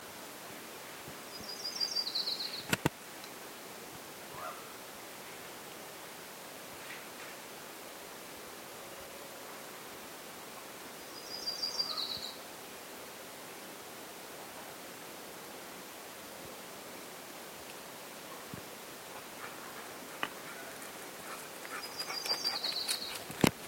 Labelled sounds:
Myrtle Warbler (Setophaga coronata)
- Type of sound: song
- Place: Algonquin Highlands, Haliburton County, Ontario, Canada
- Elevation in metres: 380
- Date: 2015-06-27 09:00